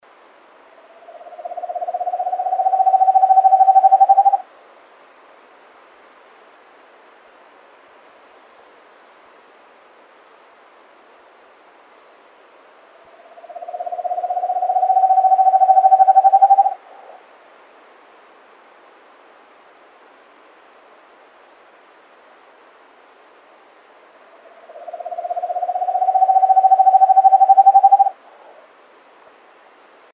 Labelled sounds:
Undulated Antpitta (Grallaria squamigera)
- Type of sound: song
- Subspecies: squamigera
- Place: RNA El Colibrí del Sol, Colombia
- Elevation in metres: 3500
- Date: 2013-03-22